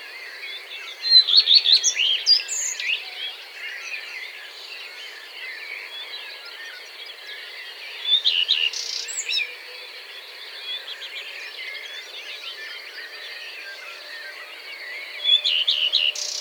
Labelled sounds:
Common Redstart (Phoenicurus phoenicurus)
- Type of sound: song